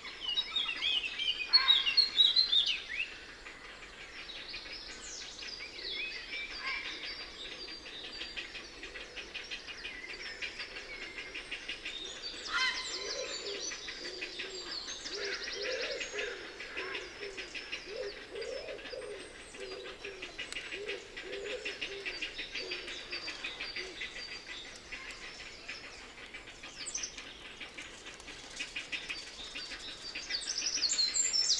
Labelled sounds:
Grey Heron (Ardea cinerea)